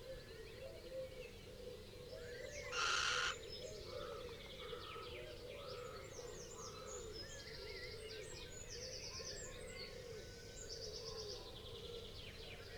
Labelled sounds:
Little Owl (Athene noctua)
- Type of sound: call